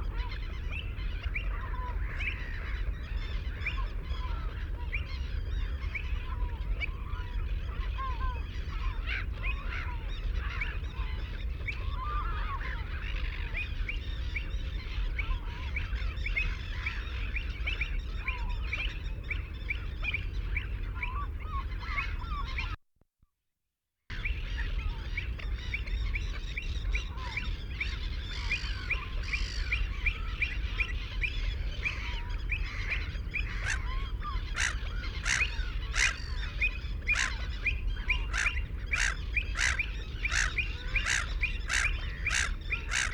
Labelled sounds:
Pied Avocet (Recurvirostra avosetta)